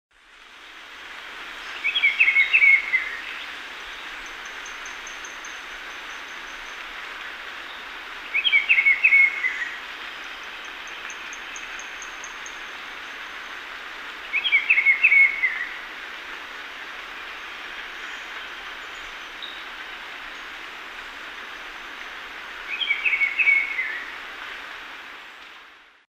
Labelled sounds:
Black-billed Peppershrike (Cyclarhis nigrirostris)
- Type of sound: song
- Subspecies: atrirostris
- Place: Esmeraldas: El Cristal Alto, Río Pachamama valley, Ecuador
- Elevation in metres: 1250